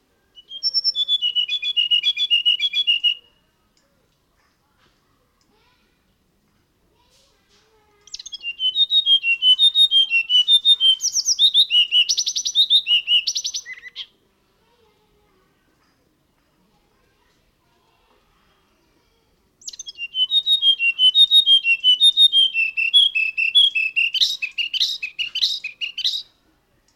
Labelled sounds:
Chinese Blue Flycatcher (Cyornis glaucicomans)
- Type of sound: song